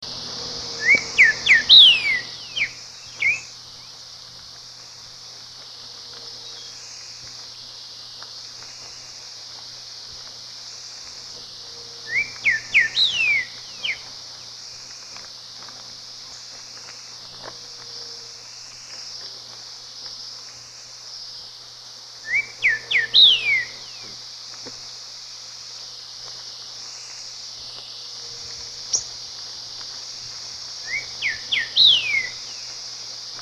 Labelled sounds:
Streaked Saltator (Saltator striatipectus)
- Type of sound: song
- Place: Estación Biológica Las Cruces, San Vito de Coto Brus, Puntarenas, Costa Rica